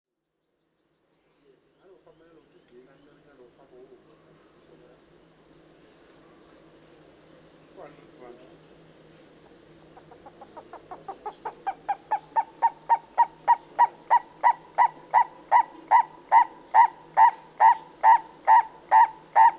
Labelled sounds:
Purple-crested Turaco (Gallirex porphyreolophus)
- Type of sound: song
- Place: Kruger National Park (near Kruger Park), Ehlanzeni, Mpumalanga, South Africa
- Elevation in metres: 280
- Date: 2008-02-13